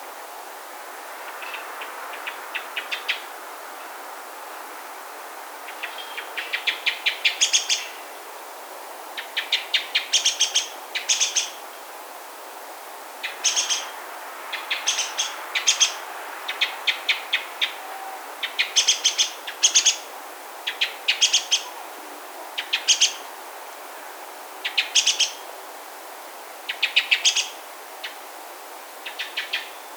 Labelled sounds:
Song Thrush (Turdus philomelos)
- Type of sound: alarm call
- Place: Gemeinde Thüringen (near Thüringen), Bludenz, Vorarlberg, Austria
- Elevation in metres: 700
- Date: 2021-03-22 18:30
- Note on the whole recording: reference recording: XC629951, from a recording at dusk until darkness (18:15 - 19:30), Mic at the end of a grove, at dusk at least 30 Blackbirds come to the end of grove and fly off, heading E/NE, flying quite high in the sky, [when arriving at the site I saw small groups of thrushes flying high up in the sky already (eg Fieldfares), situation for birds probably "Zugstauauflösung" (weather is fine, but the following night is getting very cold)]